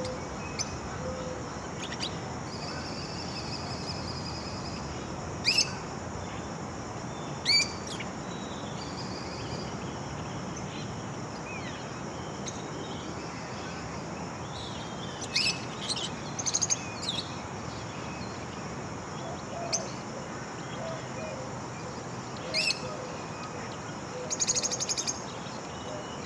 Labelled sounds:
Rosy-faced Lovebird (Agapornis roseicollis)
- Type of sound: call